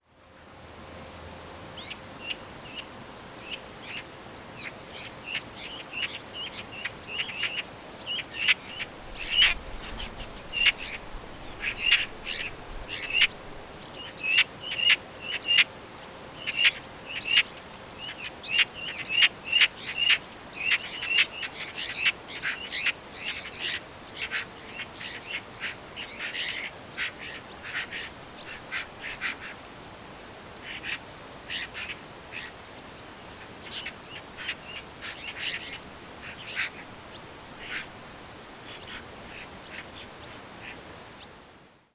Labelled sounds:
Eurasian Magpie (Pica pica)
- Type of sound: call, flight call
- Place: Marjal dels Moros (Sagunt), Valencia, Comunidad Valenciana, Spain
- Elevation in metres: 0
- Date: 2020-06-11 08:31